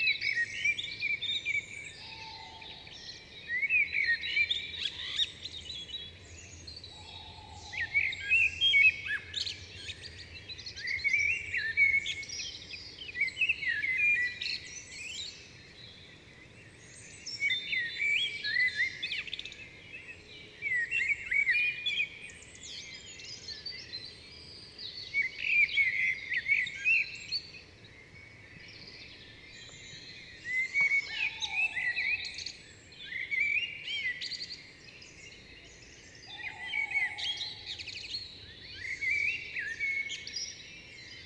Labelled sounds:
Common Blackbird (Turdus merula)
- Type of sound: song